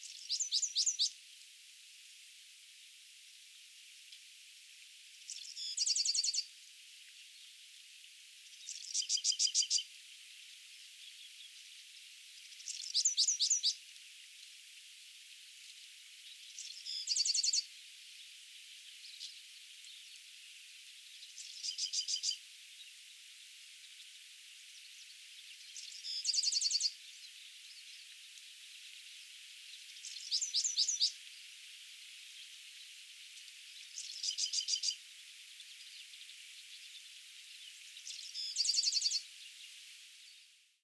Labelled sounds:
Grass Wren (Cistothorus platensis)
- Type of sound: song